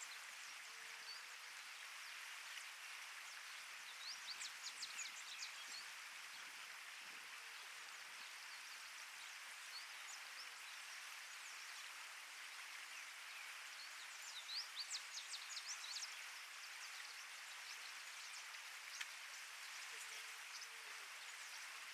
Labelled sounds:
Chestnut-throated Seedeater (Sporophila telasco)
- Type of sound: song
- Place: Lurín, Provincia de Lima, Lima Region, Peru
- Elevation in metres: 20
- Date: 2017-01-21 10:30